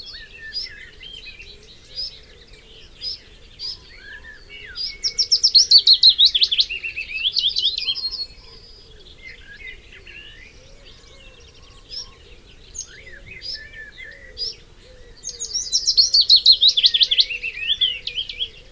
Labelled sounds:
Willow Warbler (Phylloscopus trochilus)